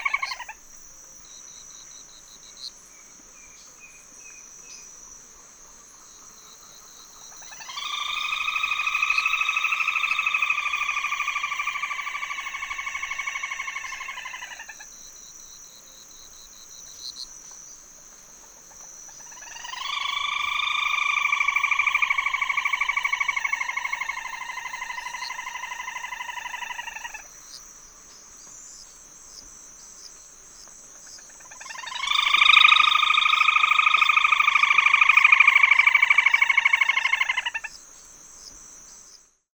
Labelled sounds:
Black-banded Crake (Laterallus fasciatus)
- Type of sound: Song